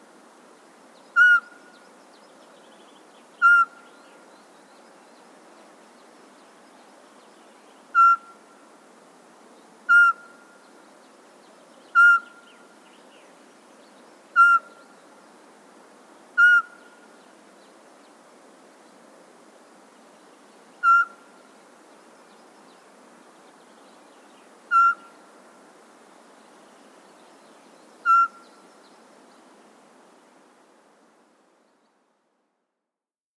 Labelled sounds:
Eurasian Pygmy Owl (Glaucidium passerinum)
- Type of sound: song